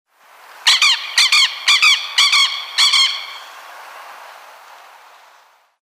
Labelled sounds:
Southern Lapwing (Vanellus chilensis)
- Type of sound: call
- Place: PN Lago Puelo, Chubut, Argentina